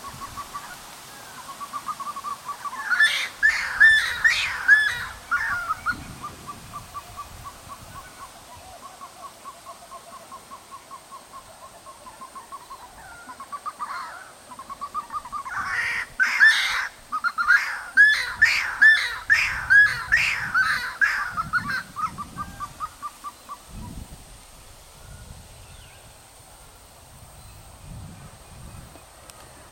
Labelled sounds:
Pale-vented Bush-hen (Amaurornis moluccana)
- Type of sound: call